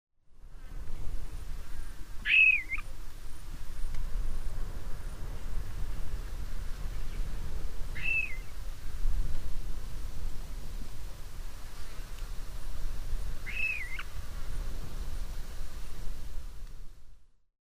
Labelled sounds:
Sooty Chat (Myrmecocichla nigra)
- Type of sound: call
- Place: Queen Elizabeth National Park, Uganda
- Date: 2022-06-24 16:00